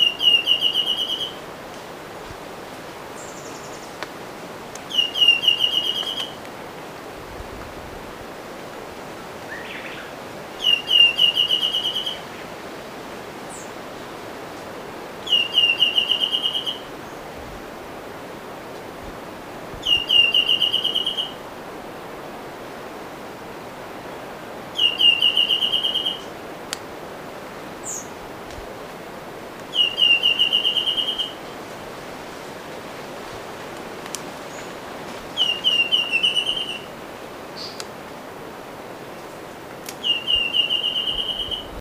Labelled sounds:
Recurve-billed Bushbird (Clytoctantes alixii)
- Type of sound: song